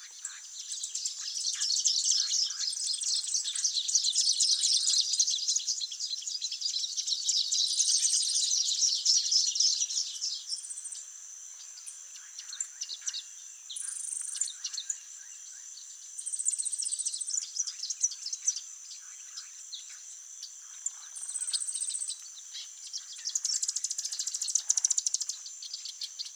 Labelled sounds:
Rufous-capped Warbler (Basileuterus rufifrons)
- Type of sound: song
- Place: Plan de San Luis, Matías Romero Avendaño Municipality, Oaxaca, Mexico
- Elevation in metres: 60
- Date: 2023-11-12 07:53
- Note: at least 4 or 5 birds together and one or two singing